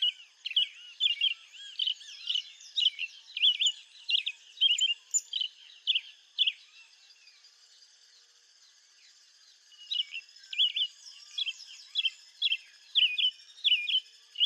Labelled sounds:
Black-billed Thrush (Turdus ignobilis)
- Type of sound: song